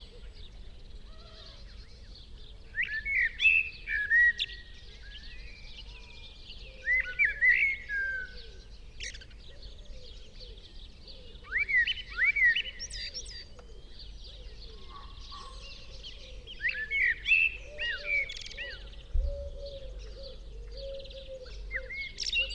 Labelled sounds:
Common Blackbird (Turdus merula)
- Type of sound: song
- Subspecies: merula
- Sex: male
- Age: adult
- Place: Ryedale District (near Helperthorpe), North Yorkshire, England, United Kingdom
- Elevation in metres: 80
- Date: 2023-04-26 05:59